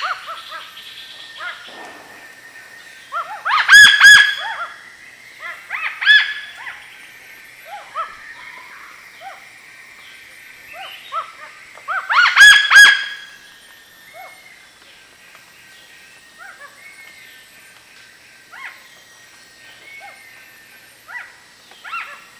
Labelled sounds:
Bushy-crested Hornbill (Anorrhinus galeritus)
- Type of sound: call